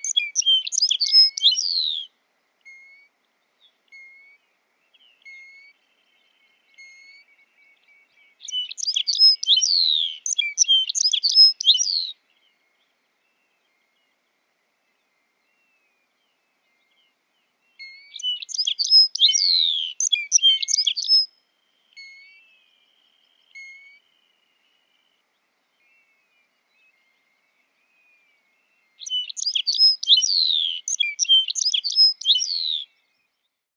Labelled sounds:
Lapland Longspur (Calcarius lapponicus)
- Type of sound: song